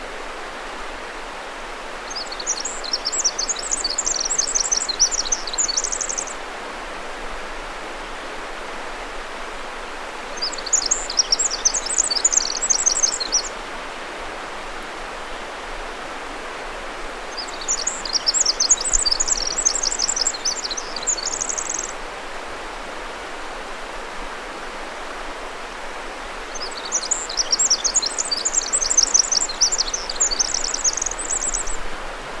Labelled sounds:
Pacific Wren (Troglodytes pacificus)
- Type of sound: song
- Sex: male
- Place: Adanac Road at Byron Creek crossing, Crowsnest Pass, Alberta, Canada
- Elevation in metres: 1500
- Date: 2017-04-12 09:08
- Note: I could not get my back to the creek so there is the associated sound of water flowing